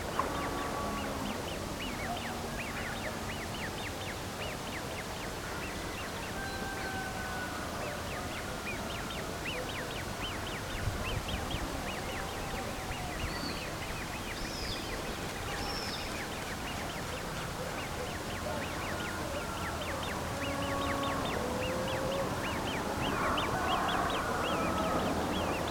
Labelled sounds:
Western Marsh Harrier (Circus aeruginosus)
- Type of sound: begging call